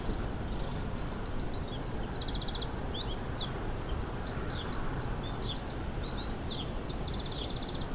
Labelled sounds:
Eurasian Wren (Troglodytes troglodytes)
- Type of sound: call
- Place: Nieuwvliet, Sluis, Zeeland, Netherlands
- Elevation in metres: 0
- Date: 2022-06-04 07:32